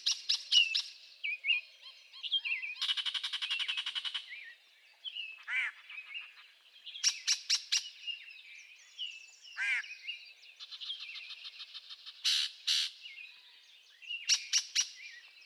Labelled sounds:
Yellow-breasted Chat (Icteria virens)
- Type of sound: dawn song